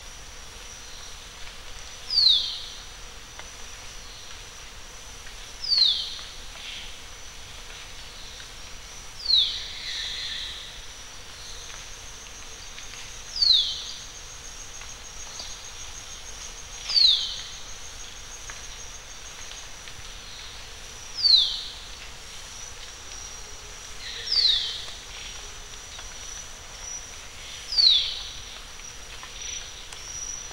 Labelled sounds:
Coopmans's Tyrannulet (Zimmerius minimus)
- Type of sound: call
- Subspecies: cumanensis
- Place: Sabana de Piedra - Santa Maria road, Monagas 800 -, Venezuela
- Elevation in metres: 1000
- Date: 2003-07-31 17:00